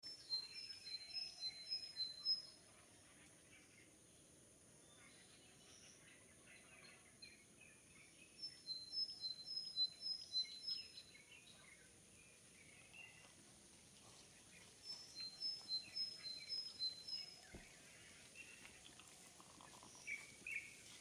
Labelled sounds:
Forest Wagtail (Dendronanthus indicus)
- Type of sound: song
- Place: Haiwan Forest Park, Fengxian, Shanghai, China
- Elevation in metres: 0
- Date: 2021-06-27 09:48